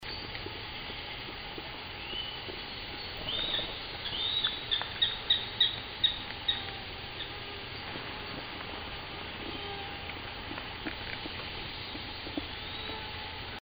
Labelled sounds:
Red-stained Woodpecker (Veniliornis affinis)
- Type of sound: call
- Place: Finca Las Delicias - Valparaíso, Caquetá, Colombia
- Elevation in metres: 240
- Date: 2021-04-04 10:00